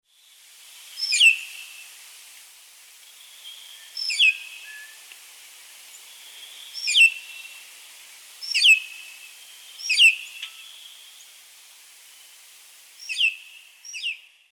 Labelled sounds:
Great Thrush (Turdus fuscater)
- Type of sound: call
- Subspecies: quindio
- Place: Napo: upper Cordillera de los Huacamayos, Ecuador
- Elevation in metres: 2200